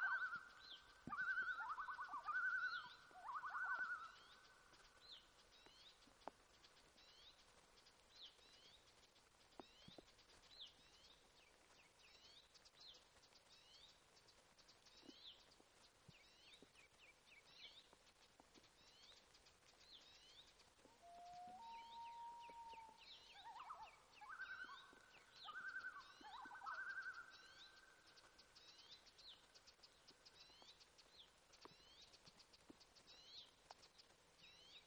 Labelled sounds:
Common Loon (Gavia immer)
- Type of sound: call